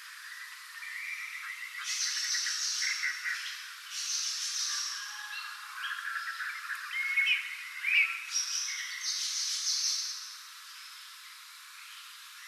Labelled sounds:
Tanzanian Illadopsis (Illadopsis distans)
- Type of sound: song